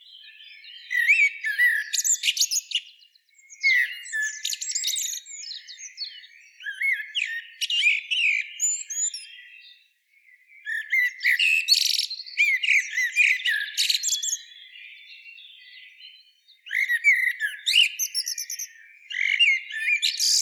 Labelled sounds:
Common Blackbird (Turdus merula)
- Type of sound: song